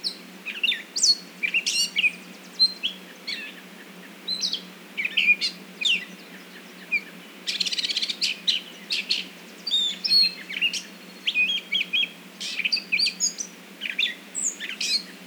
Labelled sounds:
Grey Catbird (Dumetella carolinensis)
- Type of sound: song